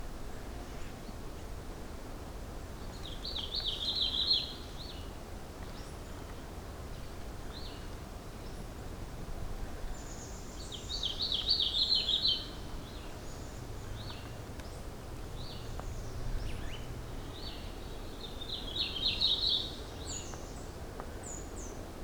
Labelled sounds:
Painted Whitestart (Myioborus pictus)
- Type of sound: song
- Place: Miller Canyon, Cochise County, Arizona, United States
- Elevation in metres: 1800
- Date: 2018-08-19 07:00